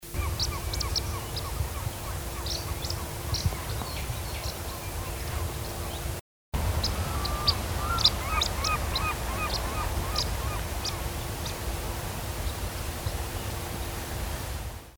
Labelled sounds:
Eurasian Woodcock (Scolopax rusticola)
- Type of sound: birds in chase
- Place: Hallands Väderö 5 call, calls, Sweden
- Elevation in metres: 2
- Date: 2010-05-27 22:30